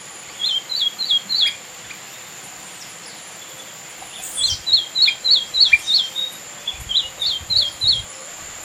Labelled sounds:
Masked Gnatcatcher (Polioptila dumicola)
- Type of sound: song
- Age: adult
- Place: Taquaral de Goiás, Taquaral de Goiás, Goiás, Brazil
- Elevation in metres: 750
- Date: 2022-01-27 11:52